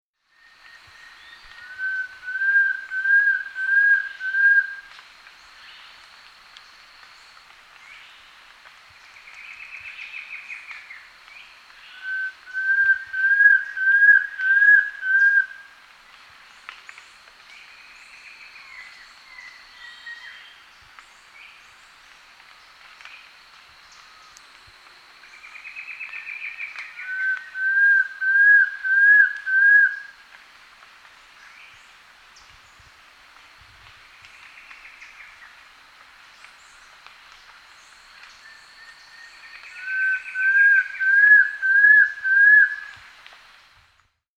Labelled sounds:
Fasciated Antshrike (Cymbilaimus lineatus)
- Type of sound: song
- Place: Allpahuayo - Mishana Reserve, Loreto, Peru
- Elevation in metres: 120
- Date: 2010-07-19 07:30